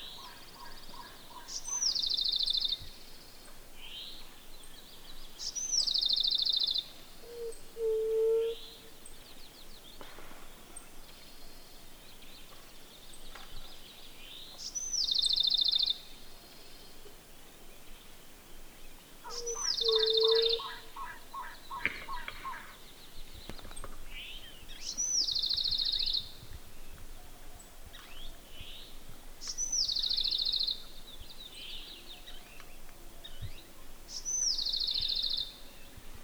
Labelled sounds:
White-tipped Dove (Leptotila verreauxi)
- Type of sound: song